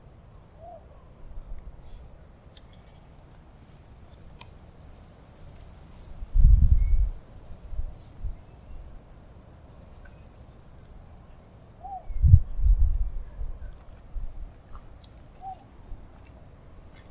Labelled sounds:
Least Bittern (Ixobrychus exilis)
- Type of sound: song
- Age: adult
- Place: Alagado do Cupe - Pousada Tabapitanga -Porto de Galinhas, Ipojuca, Pernambuco, Brazil
- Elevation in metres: 0
- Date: 2023-09-17 6:19
- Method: in the hand